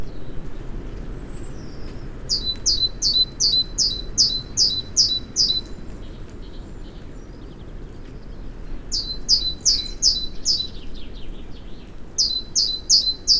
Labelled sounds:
Great Tit (Parus major)
- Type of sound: song
- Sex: male
- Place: Dervaig, Argyll and Bute, Scotland, United Kingdom
- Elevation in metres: 0
- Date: 2013-04-14 07:00
- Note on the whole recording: Great tit song ... not filtered ... parabolic ... wind